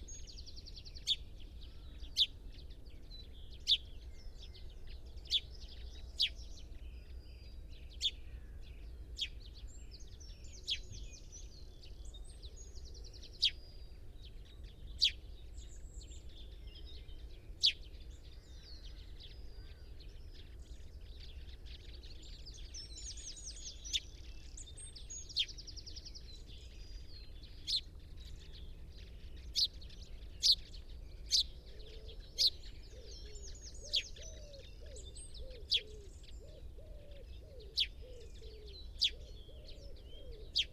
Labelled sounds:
Eurasian Tree Sparrow (Passer montanus)
- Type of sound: call